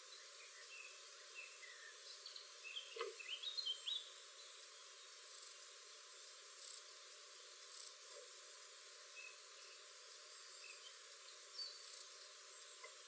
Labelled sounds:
Eurasian Blackcap (Sylvia atricapilla)
- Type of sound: song